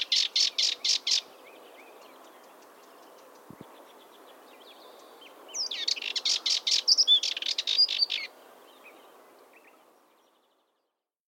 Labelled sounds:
Sardinian Warbler (Curruca melanocephala)